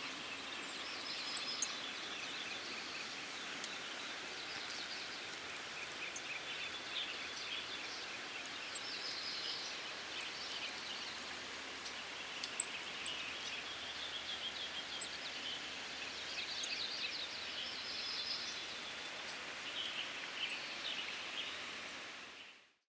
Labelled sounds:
Chipping Sparrow (Spizella passerina)
- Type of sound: call